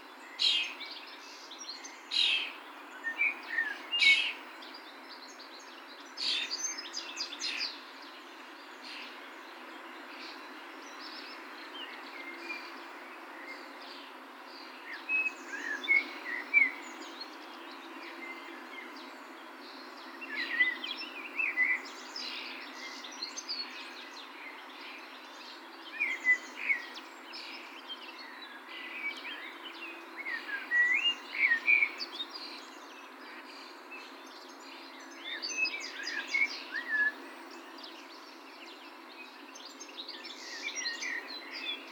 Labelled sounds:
Common Blackbird (Turdus merula)